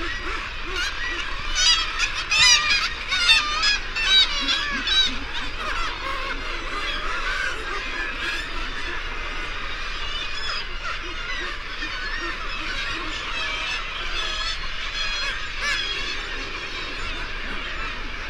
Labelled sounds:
Black-legged Kittiwake (Rissa tridactyla)